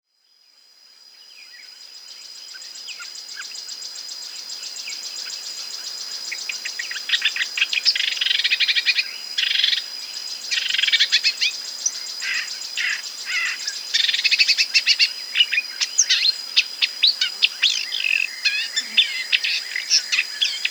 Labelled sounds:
Marsh Warbler (Acrocephalus palustris)
- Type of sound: song
- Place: Bronkhorstspruit, Pretoria, Gauteng, South Africa
- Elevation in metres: 1300
- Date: 2016-12-31 10:00
- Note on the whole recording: Singing from within a dense bush, very close to the microphone. Song bout is full of mimicry - of both Eurasian and African species. A few that I think I quickly reconized are Great Tit, Cape White-eye, House Martin, Barn Swallow, Black-backed Puffback, Dark-capped Bulbul, Southern Black Tit, Amethyst Sunbird, House Sparrow, Western Yellow Wagtail, Southern Masked Weaver